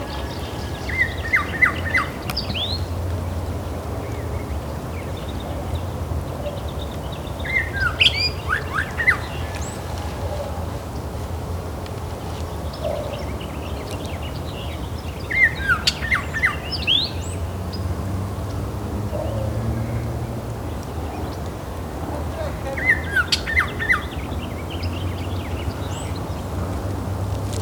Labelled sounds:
Blue Mockingbird (Melanotis caerulescens)
- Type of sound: song
- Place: Parque Estatal Cerro Punhuato, Mexico
- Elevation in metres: 2200
- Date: 2012-04-13 10:00